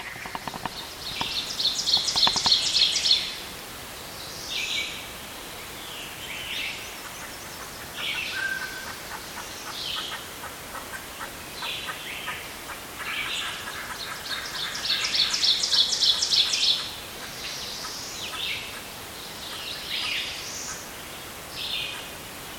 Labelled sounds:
Ovenbird (Seiurus aurocapilla)
- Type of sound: song
- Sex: male
- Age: adult
- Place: Nada, Powell County, Kentucky, United States
- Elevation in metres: 220
- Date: 2023-05-10 08:53
- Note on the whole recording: Bird singing from heavily wooded hillside with dense understory